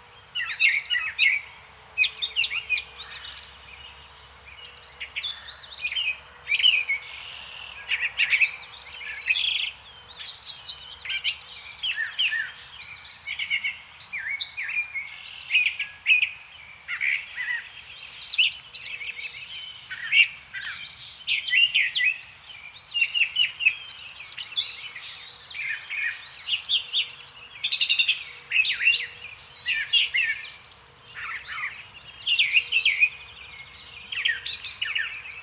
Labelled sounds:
Brown Thrasher (Toxostoma rufum)
- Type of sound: song